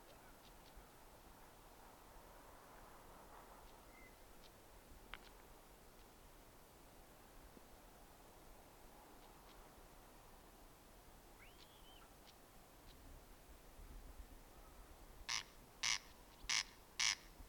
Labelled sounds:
Corn Crake (Crex crex)
- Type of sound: call